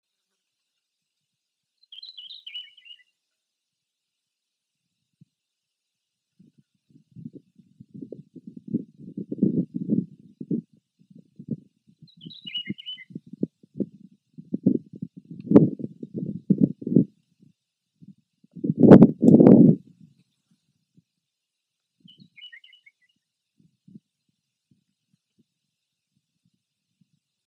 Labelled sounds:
White-crowned Wheatear (Oenanthe leucopyga)
- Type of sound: call
- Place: Al Jahra, Kuwait
- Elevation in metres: 60
- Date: 2015-04-29 11:00